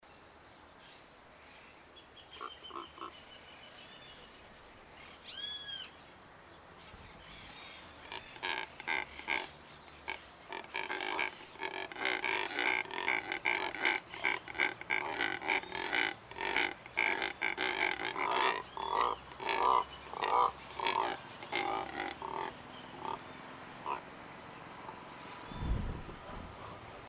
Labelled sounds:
Neotropic Cormorant (Nannopterum brasilianum)
- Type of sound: Typical call
- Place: Periferias de la poblacion de Miramar, Miramar, Buenos Aires, Argentina
- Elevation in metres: 2
- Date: 2010-01-25